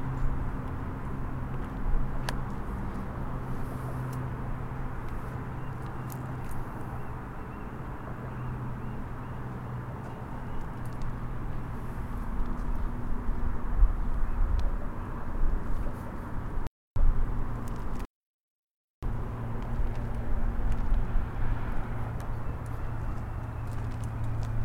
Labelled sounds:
Yellow-crowned Night Heron (Nyctanassa violacea)
- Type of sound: call